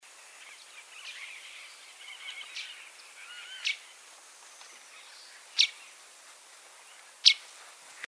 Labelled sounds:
Red Tanager (Piranga flava)
- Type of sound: call
- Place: Tunal road, Santa Cruz, Bolivia
- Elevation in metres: 1700
- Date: 2007-07-05 16:30
- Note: Natural vocalizations of a male in arid thorn forest within 4m of the ground